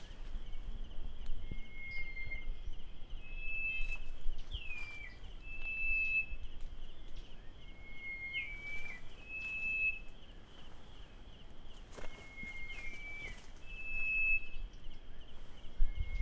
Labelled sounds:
Rubeho Warbler (Scepomycter rubehoensis)
- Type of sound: song
- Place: Ukaguru Mts., Tanzania
- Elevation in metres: 950
- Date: 2015-11-19 07:00